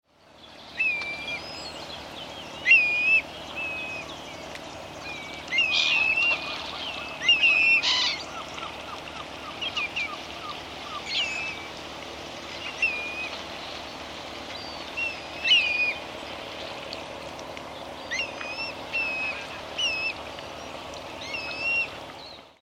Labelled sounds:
Grey Plover (Pluvialis squatarola)
- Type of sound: call
- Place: Touza das Aceñas, O Carreirón, Arousa, Pontevedra, Galicia, Spain
- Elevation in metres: 0
- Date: 2022-08-30 10:30